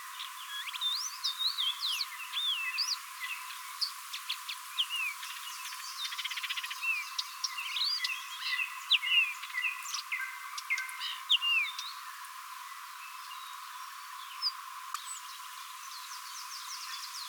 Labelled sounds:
Blyth's Reed Warbler (Acrocephalus dumetorum)
- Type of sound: song